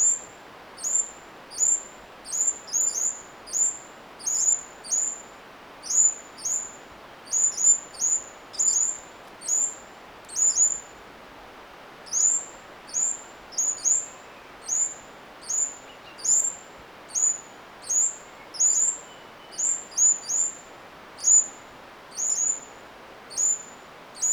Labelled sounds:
Madeira Firecrest (Regulus madeirensis)
- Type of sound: alarm call